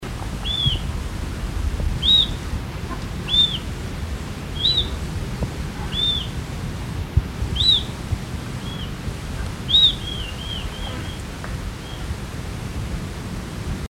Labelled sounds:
Gizo White-eye (Zosterops luteirostris)
- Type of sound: call
- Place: 2 km N Gizo, Ghizo, Western Province, Solomon Islands
- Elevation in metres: 43
- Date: 2006-12-19 09:35
- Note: Tape ref. A 474-478